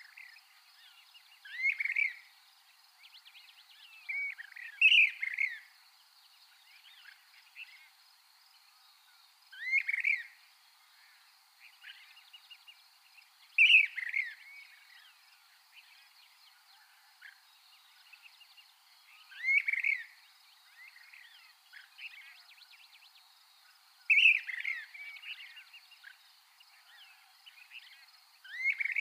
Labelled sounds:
Brown-crested Flycatcher (Myiarchus tyrannulus)
- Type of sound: dawn song